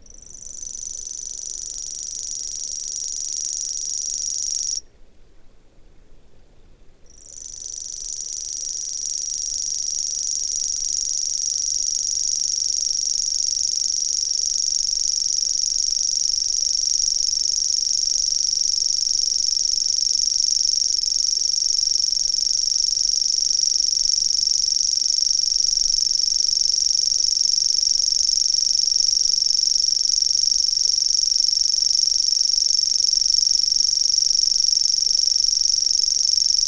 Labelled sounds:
Common Grasshopper Warbler (Locustella naevia)
- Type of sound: song